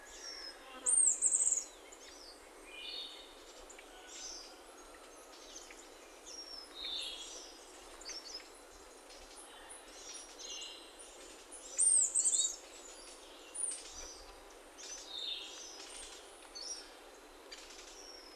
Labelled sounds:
Ashy-headed Tyrannulet (Phyllomyias cinereiceps)
- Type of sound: song
- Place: Cundinamarca: 5 km NNE Guayabetal, Monterredond-El Calvario Rd., Colombia
- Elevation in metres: 1900
- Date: 2016-01-16 07:19